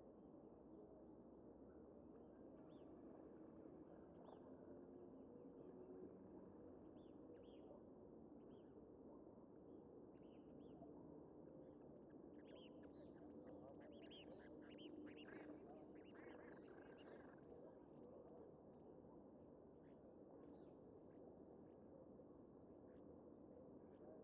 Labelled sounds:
Lesser Roadrunner (Geococcyx velox)
- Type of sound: song